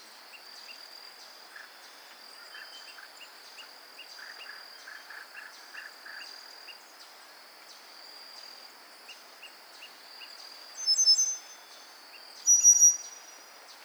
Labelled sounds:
Andean Solitaire (Myadestes ralloides)
- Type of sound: song